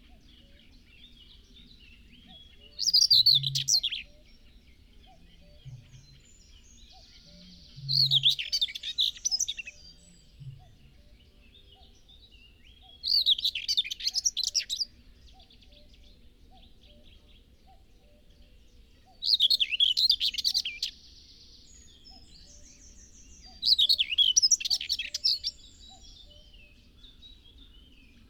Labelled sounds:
Common Whitethroat (Curruca communis)
- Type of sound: song